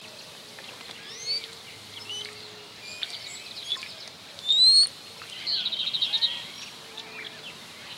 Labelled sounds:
Bronzed Cowbird (Molothrus aeneus)
- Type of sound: song
- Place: Cerro de San Juan, Nayarit, Mexico
- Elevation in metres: 1000
- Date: 2002-04-06 10:00
- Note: ID certainty 100%. (Archiv. tape 147 side B track 5 seq. A)